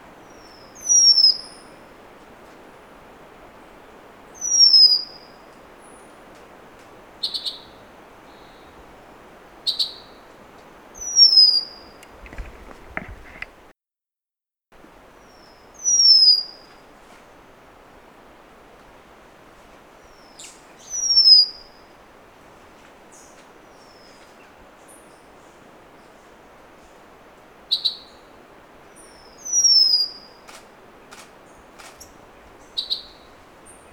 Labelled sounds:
Antillean Euphonia (Chlorophonia musica)
- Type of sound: call